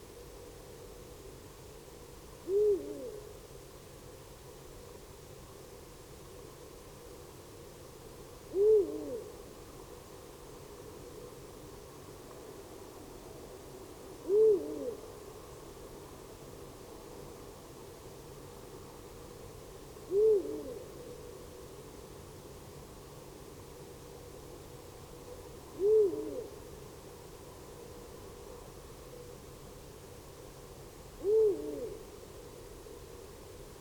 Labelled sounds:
Eurasian Eagle-Owl (Bubo bubo)
- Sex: female
- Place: Tjele, Viborg Municipality, Central Denmark Region, Denmark
- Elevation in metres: 10
- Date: 2024-03-25 21:30